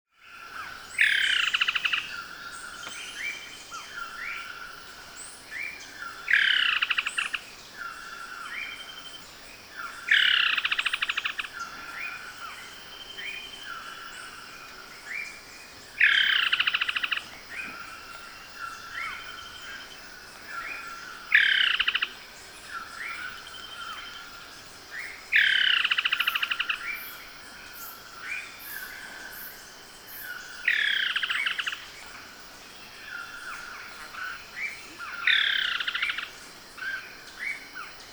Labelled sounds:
Collared Trogon (Trogon collaris)
- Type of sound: call
- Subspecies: collaris
- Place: Ecuador Wildsumaco, 5km NW Guagua Sumaco, Napo, Ecuador
- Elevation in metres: 1450
- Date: 2011-02-09 8:20